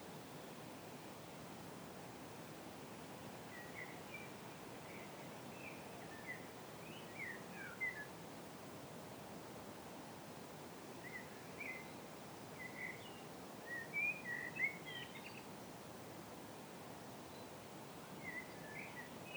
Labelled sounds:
Common Blackbird (Turdus merula)
- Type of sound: song